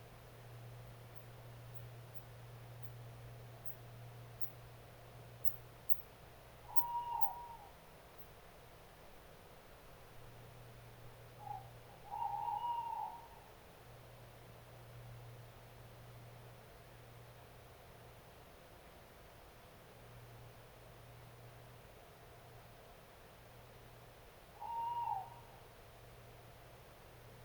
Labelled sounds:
Tawny Owl (Strix aluco)